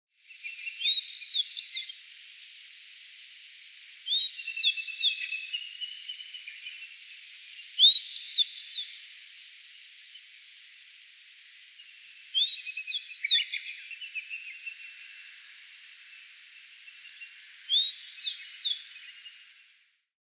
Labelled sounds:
Grey Bunting (Emberiza variabilis)